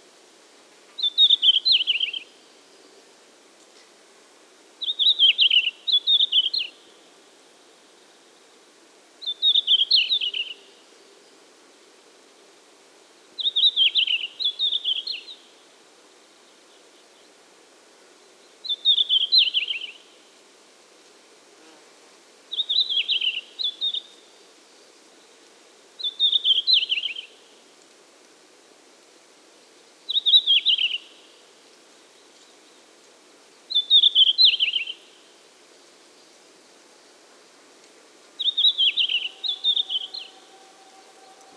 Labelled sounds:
Red-flanked Bluetail (Tarsiger cyanurus)
- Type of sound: song